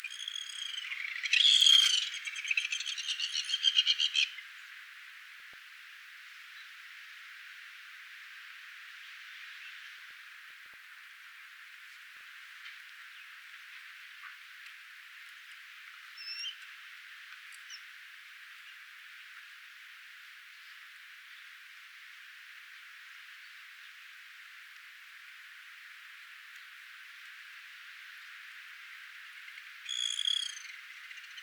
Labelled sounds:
Red-billed Tropicbird (Phaethon aethereus)
- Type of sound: flight call
- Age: adult
- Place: Sal Rei, Boa Vista, Cape Verde
- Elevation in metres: 40
- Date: 2024-01-27 11:33
- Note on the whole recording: 00:00.1, 00:29.8, 01:17.8, 01:40.6, 02:08.8, 03:14.1, 03:35.6